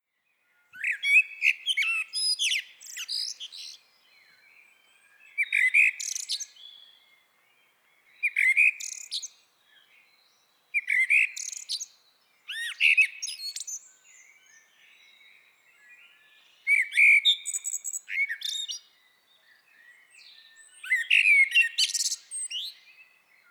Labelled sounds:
Common Blackbird (Turdus merula)
- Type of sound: song
- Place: Essen-Werden, Ruhrgebiet, Nordrhein-Westfalen, Germany
- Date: 2018-03-10 06:14